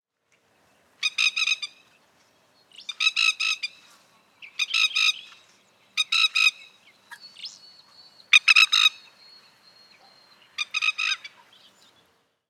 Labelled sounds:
Masked Lapwing (Vanellus miles)
- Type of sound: call
- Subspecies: novaehollandiae
- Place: Pitt Town Lagoon, New South Wales, Australia
- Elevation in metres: 0
- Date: 2017-10-11 09:00